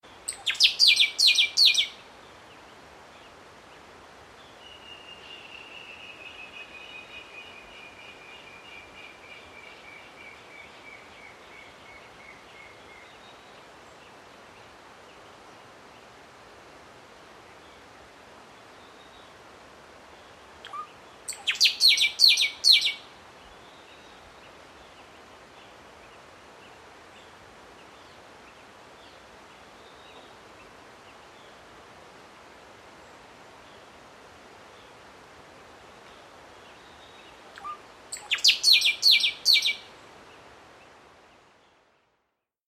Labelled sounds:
Scrub Blackbird (Dives warczewiczi)
- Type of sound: call
- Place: Vilcabamba, Loja, Ecuador
- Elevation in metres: 1500
- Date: 2014-12-09 06:30